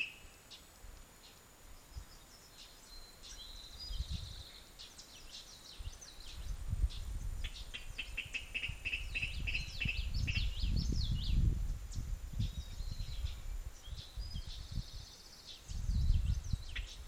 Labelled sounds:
Virginia Rail (Rallus limicola)
- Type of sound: call